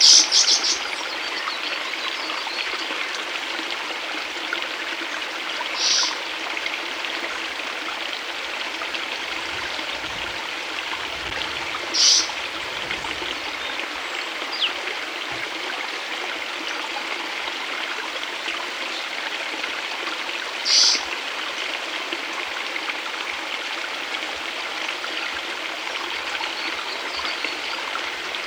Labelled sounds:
Spotted Forktail (Enicurus maculatus)